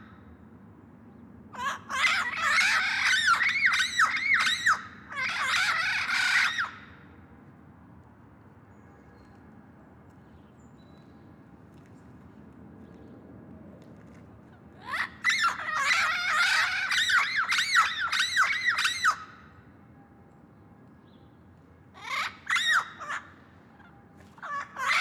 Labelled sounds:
Yellow-headed Amazon (Amazona oratrix)
- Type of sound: call